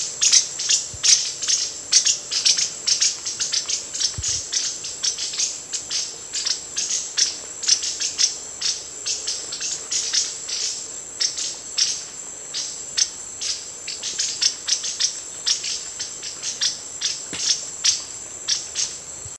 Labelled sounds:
Dusky-faced Tanager (Mitrospingus cassinii)
- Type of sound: call